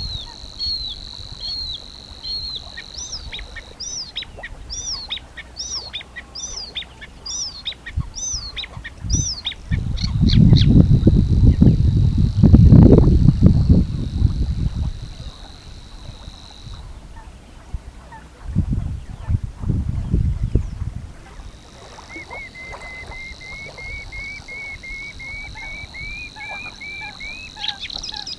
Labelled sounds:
Moustached Warbler (Acrocephalus melanopogon)
- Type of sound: song